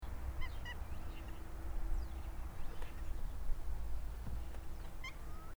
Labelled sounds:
Bar-tailed Godwit (Limosa lapponica)
- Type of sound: flight call
- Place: Road End (near Virkie), Shetland Islands, Scotland, United Kingdom
- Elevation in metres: 0
- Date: 2021-03-19 15:00